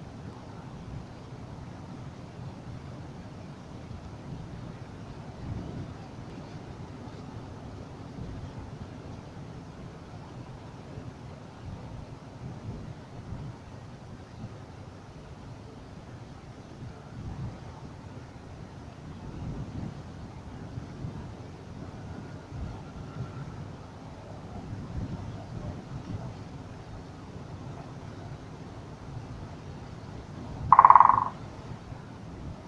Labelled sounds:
Great Spotted Woodpecker (Dendrocopos major)
- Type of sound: drumming